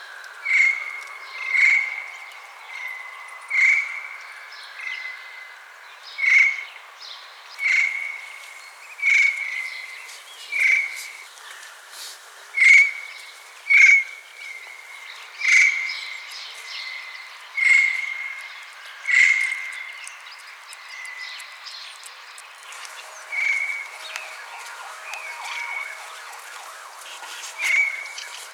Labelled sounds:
Eurasian Jay (Garrulus glandarius)